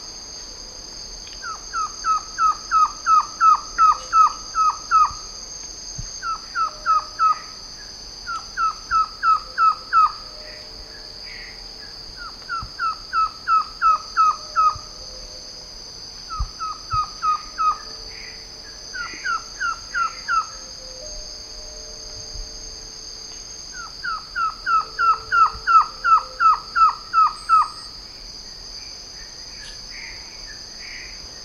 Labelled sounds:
Green-backed Trogon (Trogon viridis)
- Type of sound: song
- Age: adult
- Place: Núcleo da VALE - Carajás, Parauapebas-PA, Pará, Brazil
- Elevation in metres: 650
- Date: 2021-06-19 09:06